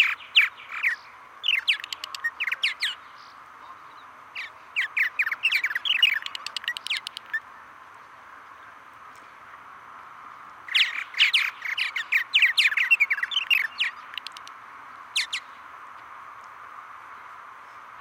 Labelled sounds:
Purple Martin (Progne subis)